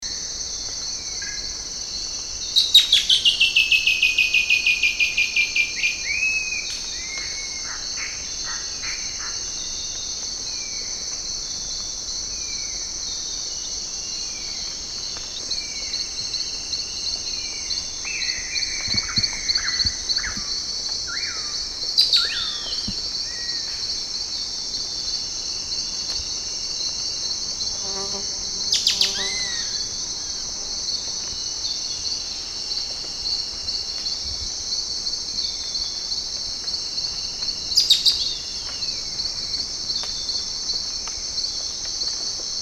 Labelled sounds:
Elegant Woodcreeper (Xiphorhynchus elegans)
- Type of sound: song
- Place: Machadinho d'Oeste, Rondônia, Brazil
- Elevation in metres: 90
- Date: 2014-02-09 09:00